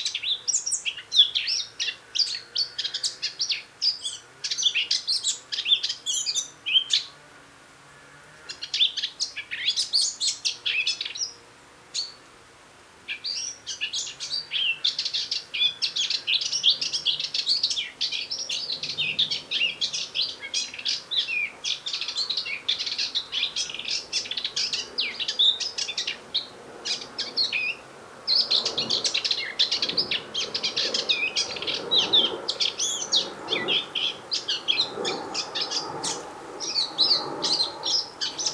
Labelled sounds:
Eurasian Blackcap (Sylvia atricapilla)